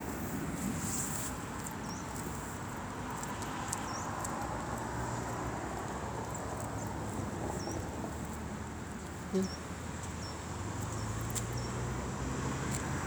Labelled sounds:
Short-toed Treecreeper (Certhia brachydactyla)
- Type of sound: call
- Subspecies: brachydactyla
- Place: Kraków, Kraków, Lesser Poland Voivodeship, Poland
- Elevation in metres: 200
- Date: 2023-10-29 11:18